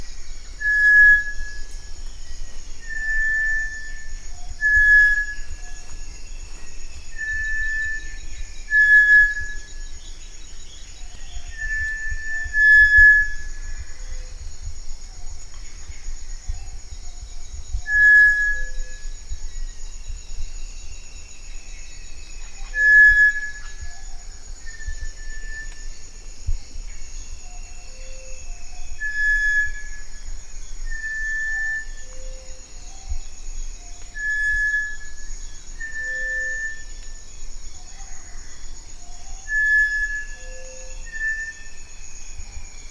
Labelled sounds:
Cinereous Tinamou (Crypturellus cinereus)
- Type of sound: song
- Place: Altamira, Pará, Brazil
- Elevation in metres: 110
- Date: 2021-10-31 08:00